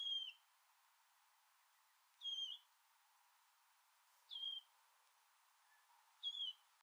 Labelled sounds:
Wood Warbler (Phylloscopus sibilatrix)
- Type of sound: call
- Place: Oder-Spree (near Spreenhagen), Brandenburg, Germany
- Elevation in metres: 40
- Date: 2022-07-31 05:37